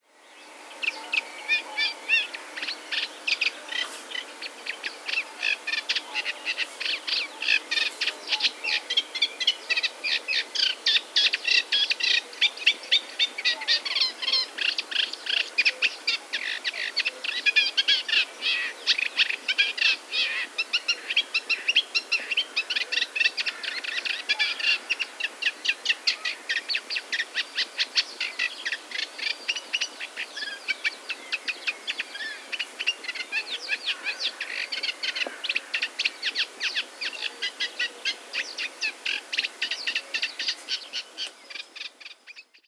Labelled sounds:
Eurasian Reed Warbler (Acrocephalus scirpaceus)
- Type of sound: song
- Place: Medvastö, Kirkkonummi, Uusimaa, Finland
- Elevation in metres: 0
- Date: 2017-05-20 20:08